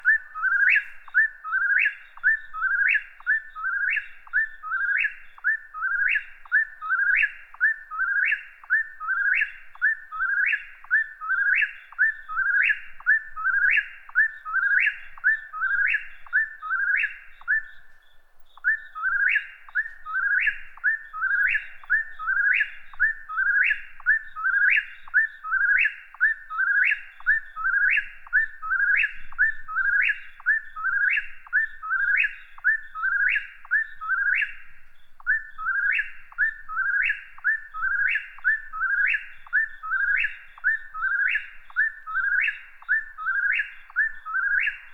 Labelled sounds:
Eastern Whip-poor-will (Antrostomus vociferus)
- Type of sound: song
- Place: Bear Hollow Mountain WMA, Franklin County, Tennessee, United States
- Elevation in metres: 537
- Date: 2008-05-17 20:36
- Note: After sunset, under a bright, full moon